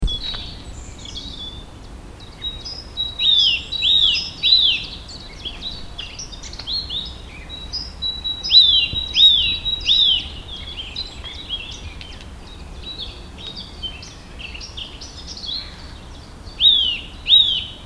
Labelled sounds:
Eurasian Nuthatch (Sitta europaea)
- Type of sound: song
- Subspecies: caesia
- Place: Le Teich, Gironde, Aquitaine, France
- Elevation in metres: 0
- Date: 2014-03-11 11:00
- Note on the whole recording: Pine forest in a delta. Pine trees and marshy vegetation. Bird singing loudly while climbing and foraging along a high branch almost at tree top